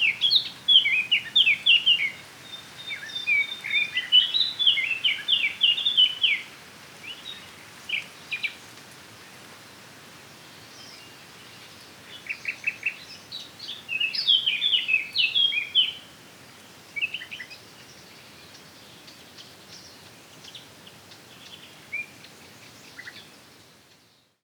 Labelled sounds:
Eurasian Blackcap (Sylvia atricapilla)
- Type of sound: song